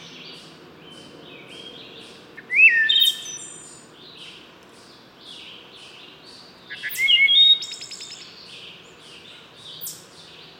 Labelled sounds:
Wood Thrush (Hylocichla mustelina)
- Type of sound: song